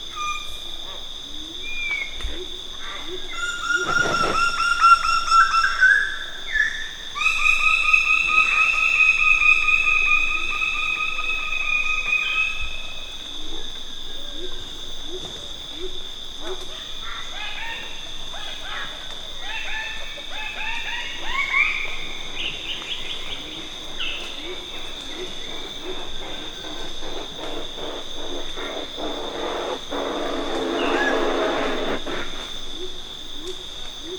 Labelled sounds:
Lesser Bird-of-paradise (Paradisaea minor)
- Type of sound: call